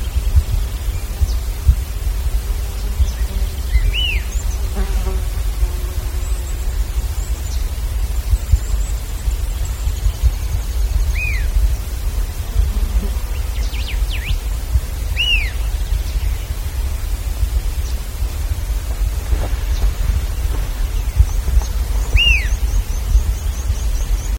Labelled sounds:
Chilean Elaenia (Elaenia chilensis)
- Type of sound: call